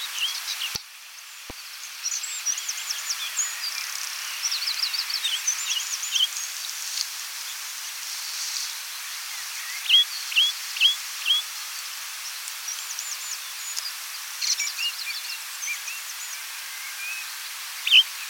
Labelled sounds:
Ring Ouzel (Turdus torquatus)
- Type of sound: song